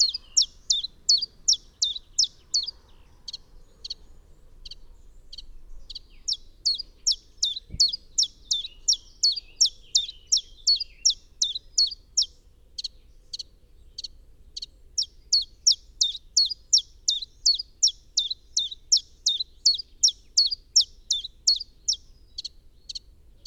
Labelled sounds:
Common Chiffchaff (Phylloscopus collybita)